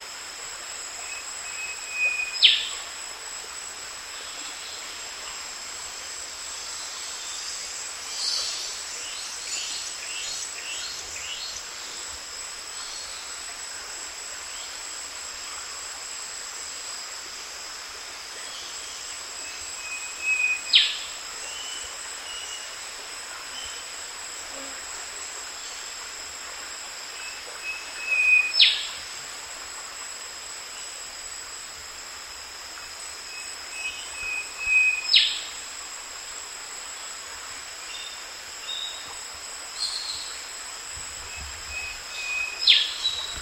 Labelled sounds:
Drab Whistler (Pachycephala griseonota)
- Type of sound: song
- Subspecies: cinerascens
- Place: Weda, Central Halmahera, North Maluku, Indonesia
- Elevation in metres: 200
- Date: 2013-09-16 11:00